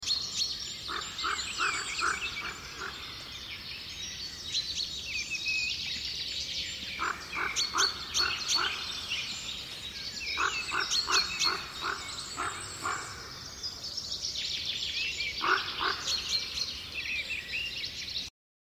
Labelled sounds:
Northern Raven (Corvus corax)
- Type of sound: call
- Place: Ternand, Rhône, Auvergne-Rhône-Alpes, France
- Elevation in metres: 600
- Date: 2019-02-26 08:00